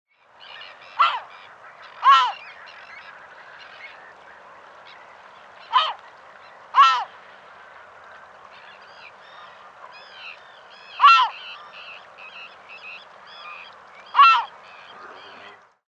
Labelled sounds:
European Herring Gull (Larus argentatus)
- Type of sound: call
- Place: Nummer Een, Zeeland, Netherlands
- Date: 2011-04-16